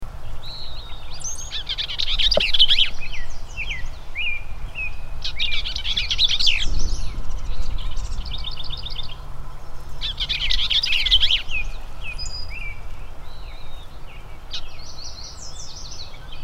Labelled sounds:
Bell's Vireo (Vireo bellii)
- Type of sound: song
- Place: Tamarack Ranch SWA, W Sector Rd, Logan County, Colorado, United States
- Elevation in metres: 1100
- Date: 2016-06-01 10:03
- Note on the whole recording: Extended cut of natural song from bird in roadside brush along W sector road